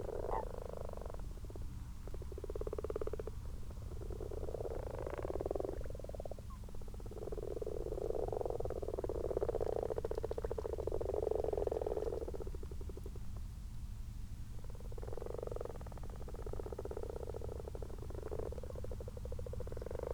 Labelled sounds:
Common Frog (Rana temporaria)
- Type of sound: advertisement call